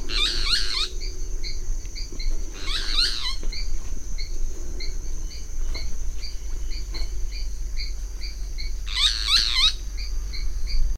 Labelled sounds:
Boat-billed Flycatcher (Megarynchus pitangua)
- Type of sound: song